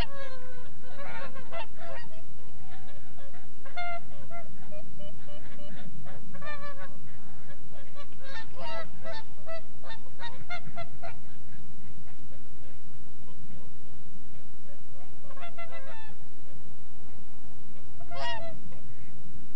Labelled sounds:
Whooper Swan (Cygnus cygnus)
- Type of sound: nocturnal flight call